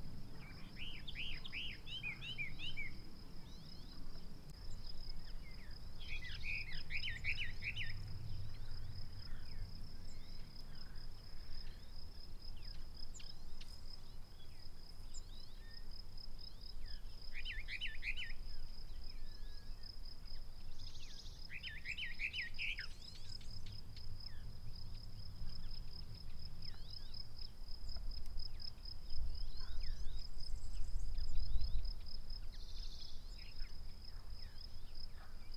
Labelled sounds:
Western Orphean Warbler (Curruca hortensis)